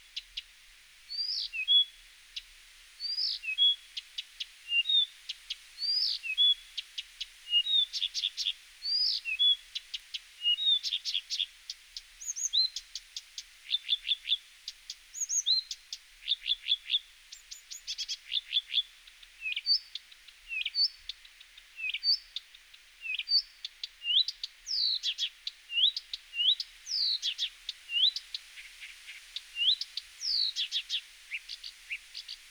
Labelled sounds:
Blyth's Reed Warbler (Acrocephalus dumetorum)
- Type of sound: song